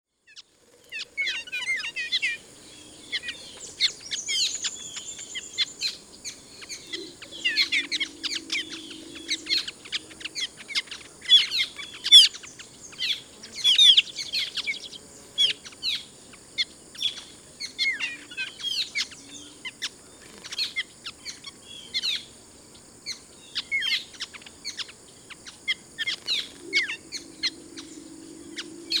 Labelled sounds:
Metallic Starling (Aplonis metallica)
- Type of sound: call
- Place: Lolobata National Park, Binagara Halmahera, Indonesia
- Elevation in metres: 190
- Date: 2015-01-06 08:47
- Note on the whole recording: Calls from a flock with adult and juvenile